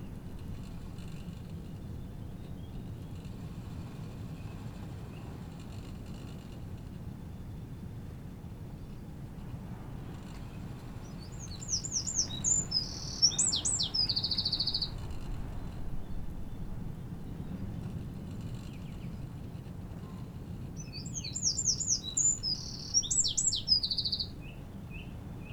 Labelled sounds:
Eurasian Wren (Troglodytes troglodytes)
- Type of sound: song